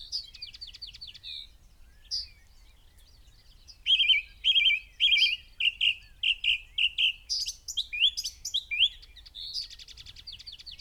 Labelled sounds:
Song Thrush (Turdus philomelos)
- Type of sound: song